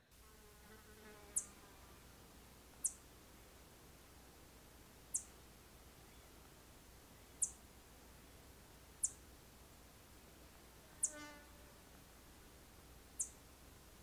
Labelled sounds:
Buff-tailed Coronet (Boissonneaua flavescens)
- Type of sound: call
- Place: La Cristalina, Aranzazu, Caldas, Colombia
- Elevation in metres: 3100
- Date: 2002-02-21